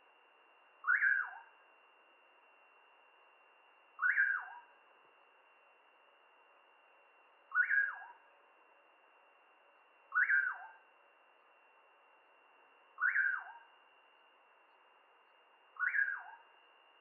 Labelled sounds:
Pauraque (Nyctidromus albicollis)
- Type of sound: song